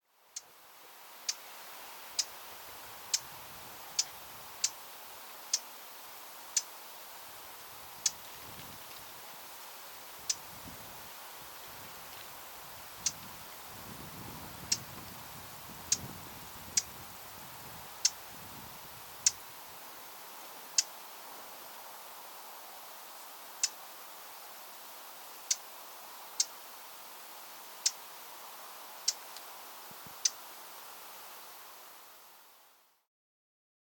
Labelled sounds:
Lesser Whitethroat (Curruca curruca)
- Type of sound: call
- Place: Sandemar, Sweden
- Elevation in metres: 10
- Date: 2021-08-22 09:00